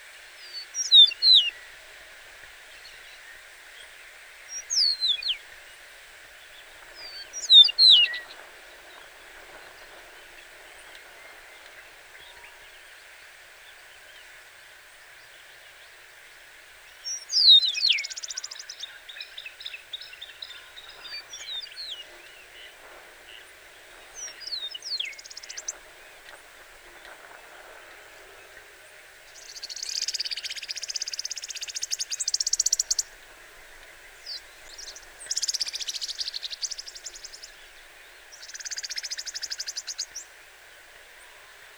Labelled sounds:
Eastern Meadowlark (Sturnella magna)